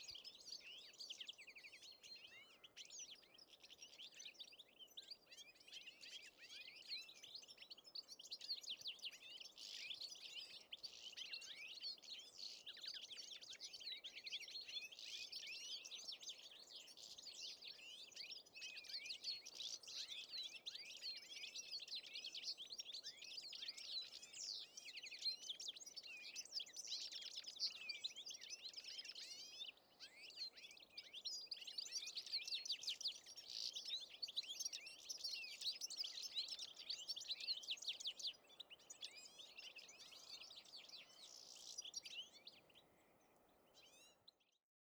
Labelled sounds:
European Goldfinch (Carduelis carduelis)
- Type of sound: song